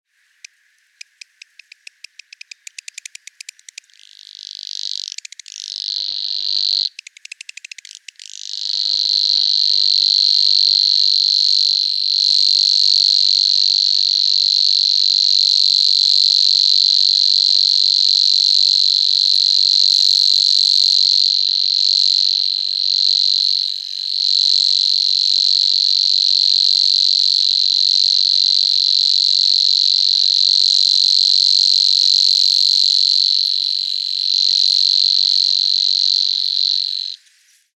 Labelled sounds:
Savi's Warbler (Locustella luscinioides)
- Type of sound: song
- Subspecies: luscinioides
- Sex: male
- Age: adult
- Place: powiat grodziski, Mazowieckie, Poland
- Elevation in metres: 110
- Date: 2021-04-25 18:00
- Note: With dedication to Adam Tarłowski today